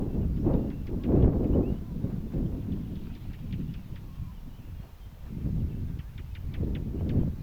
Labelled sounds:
Ring Ouzel (Turdus torquatus)
- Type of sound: call
- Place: Gmina Podgórzyn (near Odrodzenie), jeleniogórski, Dolnośląskie, Poland
- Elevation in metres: 1200
- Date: 2020-07-06 11:57